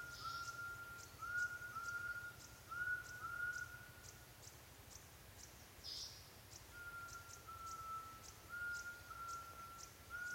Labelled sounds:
Rufous-throated Partridge (Arborophila rufogularis)
- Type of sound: duet